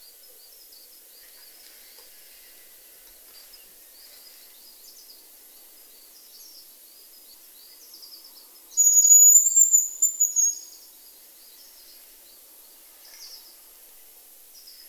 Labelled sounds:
Hazel Grouse (Tetrastes bonasia)